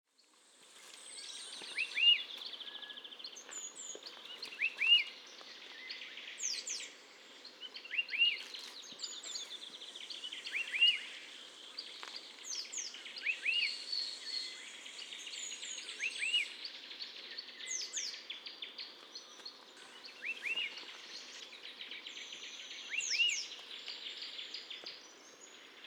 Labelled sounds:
Red-tailed Vanga (Calicalicus madagascariensis)
- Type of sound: call
- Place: Toamasina Province; Andasibe-Mantadia National Park, Mantadia, Madagascar
- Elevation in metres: 950
- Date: 2015-10-26 09:56